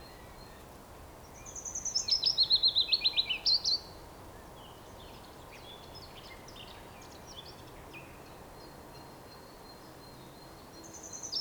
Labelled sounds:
Willow Warbler (Phylloscopus trochilus)
- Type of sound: song